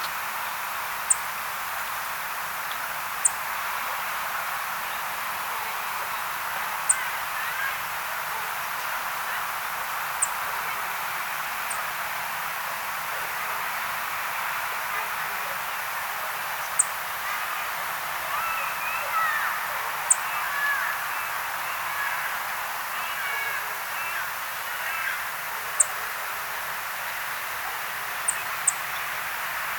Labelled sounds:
Cirl Bunting (Emberiza cirlus)
- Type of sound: call
- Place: Tuzla, Tuzla Canton, Federation of Bosnia and Herzegovina, Bosnia Herzegovina
- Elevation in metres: 300
- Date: 2023-12-24 11:00